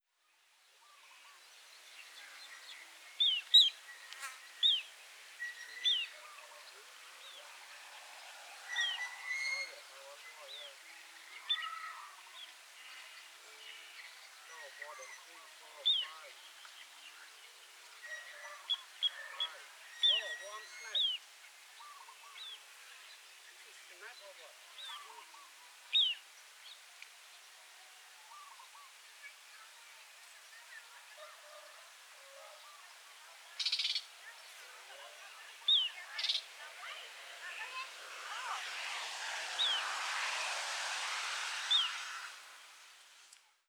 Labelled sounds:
Little Ringed Plover (Charadrius dubius)
- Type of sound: call
- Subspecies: jerdoni
- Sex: male
- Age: adult
- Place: Prek Chak coastal fields, Cambodia
- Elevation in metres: 0
- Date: 2023-02-05 09:00